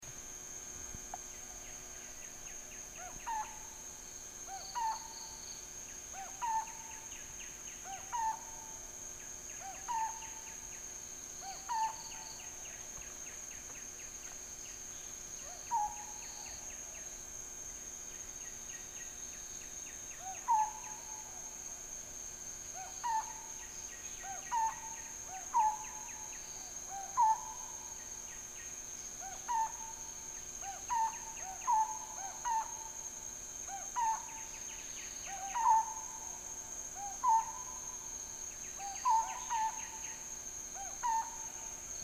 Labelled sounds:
Lineated Barbet (Psilopogon lineatus)
- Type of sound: song
- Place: Prey Srorng Community Forest, Oddar Meanchey Province, Cambodia
- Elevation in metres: 60
- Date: 2010-11-19 07:00